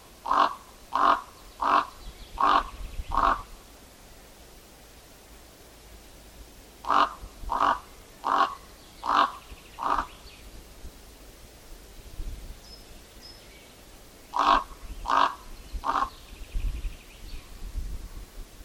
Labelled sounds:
Northern Raven (Corvus corax)
- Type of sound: call